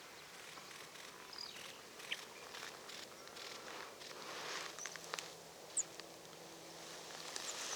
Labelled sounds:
Rock Bunting (Emberiza cia)
- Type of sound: call, flight call, "pluk", low call in flight
- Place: Mas Chauvet / ISTRES, France
- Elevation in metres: 30
- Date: 2021-11-21 10:00